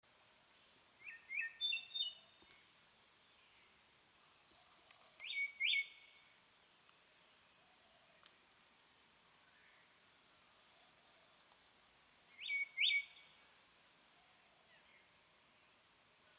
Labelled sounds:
Japanese Thrush (Turdus cardis)
- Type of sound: song
- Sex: male
- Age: adult
- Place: Haiwan Forest Park, Fengxian, Shanghai, China
- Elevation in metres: 0
- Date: 2021-06-27 10:13
- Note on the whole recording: BY TASCAM 70D & CICADA